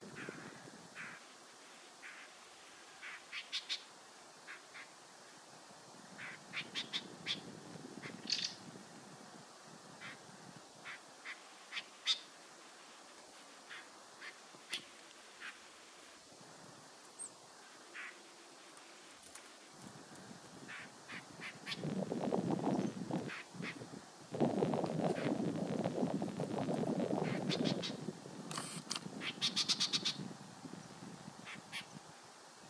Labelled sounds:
Yemen Warbler (Curruca buryi)
- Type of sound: call
- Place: Bihan, Abha, Aseer Province, Saudi Arabia
- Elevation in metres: 2700
- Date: 2020-01-11 07:30
- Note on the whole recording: "tschee-tschee" call; lured in by pishing; used high-pass filter